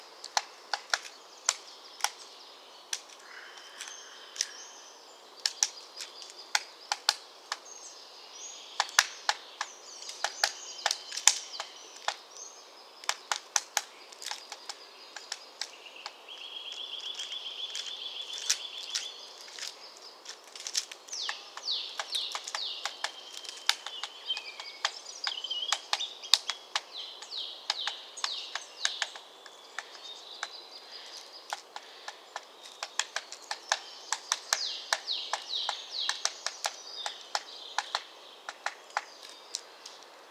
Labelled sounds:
Great Spotted Woodpecker (Dendrocopos major)
- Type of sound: drumming, pecking
- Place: Ville-d'Avray, Hauts-de-Seine, Île-de-France, France
- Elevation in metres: 130
- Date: 2020-04-02 07:00